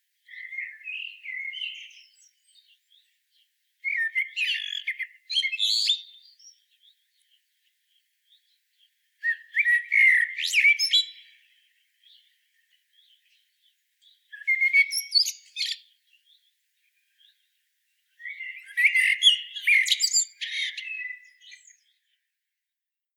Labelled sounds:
Common Blackbird (Turdus merula)
- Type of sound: song